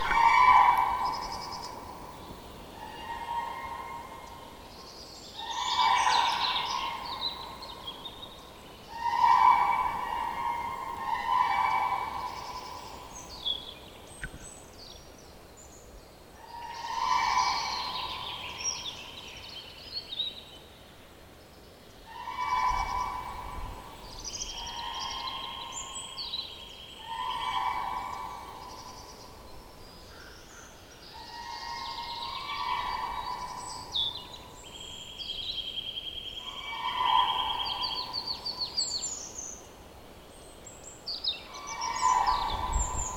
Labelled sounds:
Common Crane (Grus grus)
- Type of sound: call
- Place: Gmina Leszno (near Roztoka), warszawski zachodni, mazowieckie, Poland
- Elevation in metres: 70
- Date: 2017-03-22 09:30
- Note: 2 pairs in wet forest